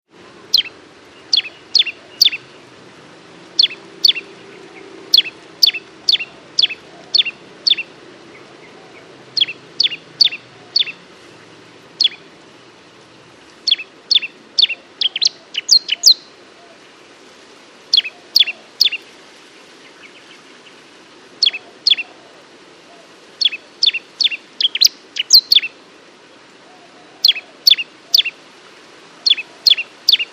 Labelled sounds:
Bar-winged Prinia (Prinia familiaris)
- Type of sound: song
- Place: Denpasar, Bali, Indonesia
- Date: 2009-07-09